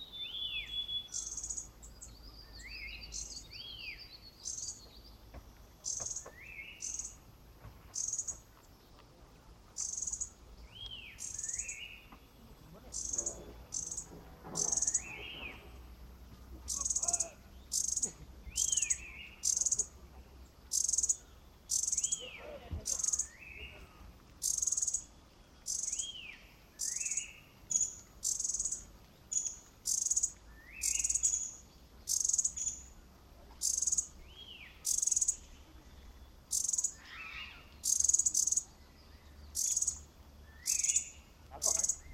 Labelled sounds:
Chestnut-crowned Warbler (Phylloscopus castaniceps)
- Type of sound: call
- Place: Kolbong Forest, Darjeeling, West Bengal, India
- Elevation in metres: 2200
- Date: 2016-05-24 08:30